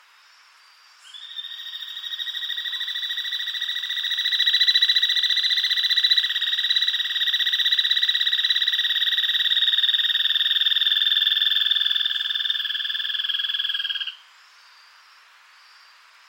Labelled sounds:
Santa Marta Tapaculo (Scytalopus sanctaemartae)
- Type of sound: song
- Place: Cuchilla San Lorenzo. Sierra Santa Marta, Colombia
- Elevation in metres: 1600
- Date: 2016-12-22 08:30